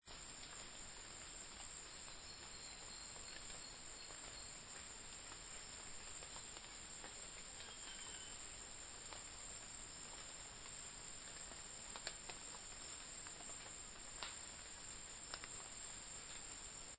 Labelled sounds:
Buff-throated Foliage-gleaner (Automolus ochrolaemus)
- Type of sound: song
- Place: Manaus, Amazonas, Brazil
- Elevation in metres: 120
- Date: 2011-06-08 05:30
- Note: Three decreasing notes, we-we-weee. It was a pretty silent morning and there are no other birds singing in this recording